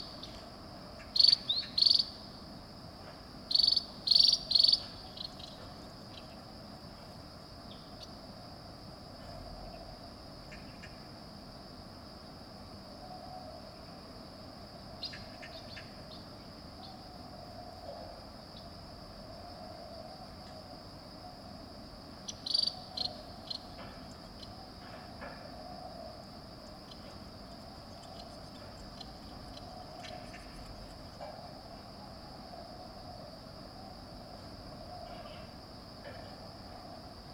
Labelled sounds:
White-rumped Munia (Lonchura striata)